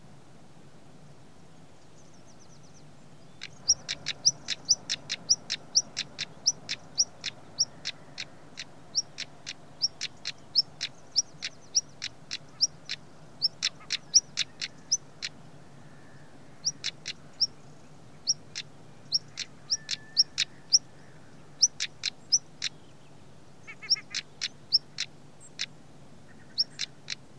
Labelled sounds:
European Stonechat (Saxicola rubicola)
- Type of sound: call
- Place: Derrynafinnia, County Cork, Ireland
- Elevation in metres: 0
- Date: 2022-09-17 07:30